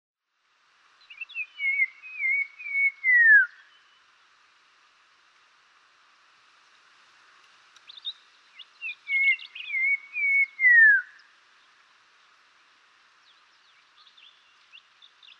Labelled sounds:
Black-crowned Tchagra (Tchagra senegalus)
- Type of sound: song
- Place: Kurisa Moya, Tzaneen, Limpopo, South Africa
- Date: 2013-02-05 15:00